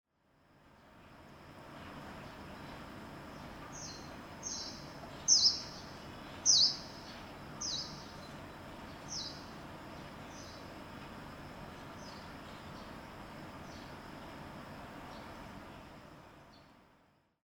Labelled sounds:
Swinhoe's White-eye (Zosterops simplex)
- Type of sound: call, flight call
- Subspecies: simplex
- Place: Tianlin Community, Shanghai, China
- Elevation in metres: 10
- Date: 2022-08-23 10:22